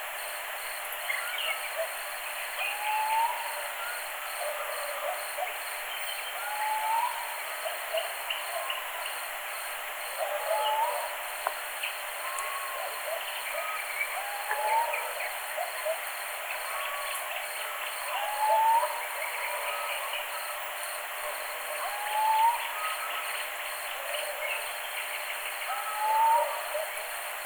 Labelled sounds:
Little Owl (Athene noctua)